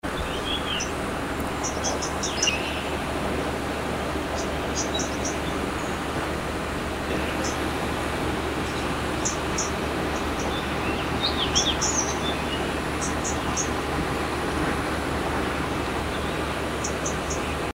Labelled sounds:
Scarlet-backed Flowerpecker (Dicaeum cruentatum)
- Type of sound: call
- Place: Titop Island, Cat Hai District, Hai Phong, Vietnam
- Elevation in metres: 10
- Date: 2013-04-28 06:00
- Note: Distant bird recorded from the boat. Not 100% sure on this one as I couldn't see this bird but it sounds correct